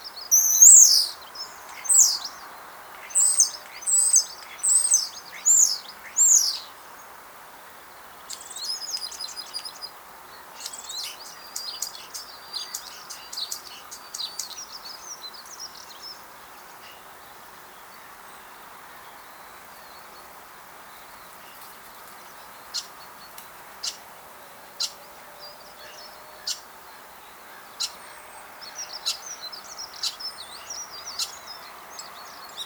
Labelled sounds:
Common Starling (Sturnus vulgaris)